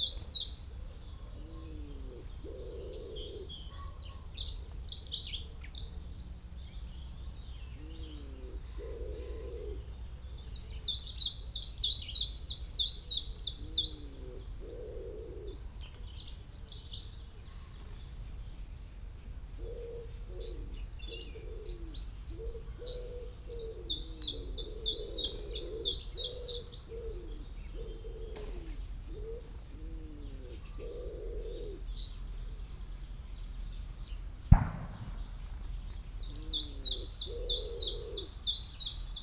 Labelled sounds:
Common Chiffchaff (Phylloscopus collybita)
- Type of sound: song